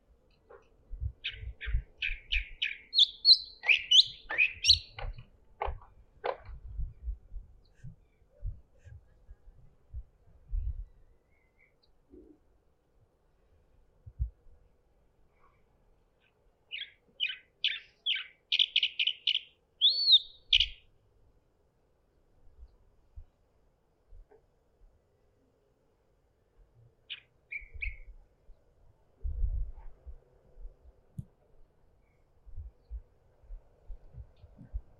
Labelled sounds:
Patagonian Mockingbird (Mimus patagonicus)